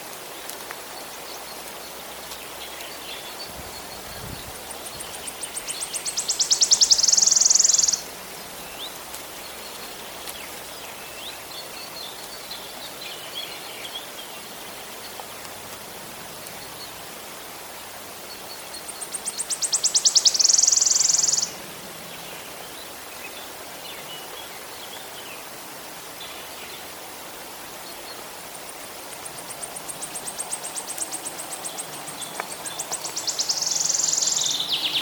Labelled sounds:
Wood Warbler (Phylloscopus sibilatrix)
- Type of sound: song